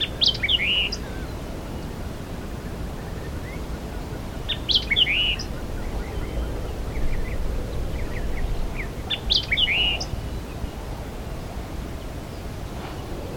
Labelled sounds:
White-eyed Vireo (Vireo griseus)
- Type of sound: song